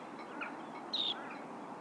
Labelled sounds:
Dunlin (Calidris alpina)
- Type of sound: flight call
- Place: Guissény, Finistere, Brittany, France
- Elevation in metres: 0
- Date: 2024-01-20 11:30
- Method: in the hand
- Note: take-off